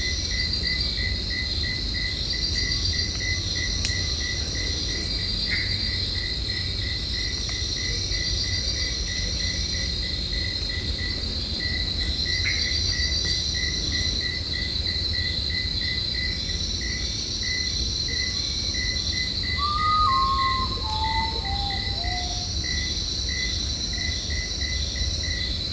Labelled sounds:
Common Potoo (Nyctibius griseus)
- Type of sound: song